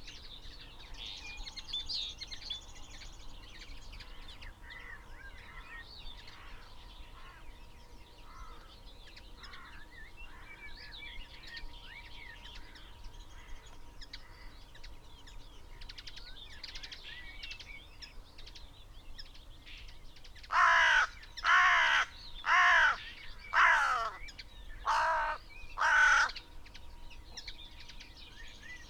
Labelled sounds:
Carrion Crow (Corvus corone)
- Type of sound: call